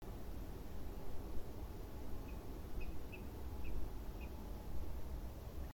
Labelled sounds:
Water Rail (Rallus aquaticus)
- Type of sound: call, nocturnal flight call
- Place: Region Hannover (near Uetze), Niedersachsen, Germany
- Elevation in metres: 60
- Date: 2021-03-23 03:15
- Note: NocMig Recording at edge of village. Ideas welcome